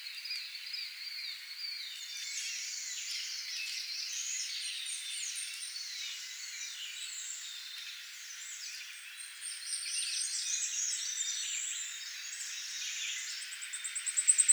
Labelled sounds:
Blackpoll Warbler (Setophaga striata)
- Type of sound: song